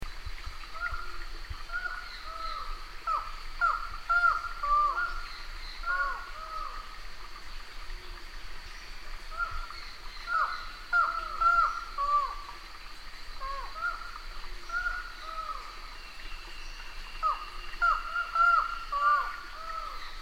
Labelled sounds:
Buckley's Forest Falcon (Micrastur buckleyi)
- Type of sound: duet, song
- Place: Wildsumaco, 5km NW Guagua Sumaco, Napo, Ecuador
- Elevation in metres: 1400
- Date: 2012-06-12 08:00
- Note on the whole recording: Natural duet between two bird (presumed mated pair) perched in emergent treetops 50-70m apart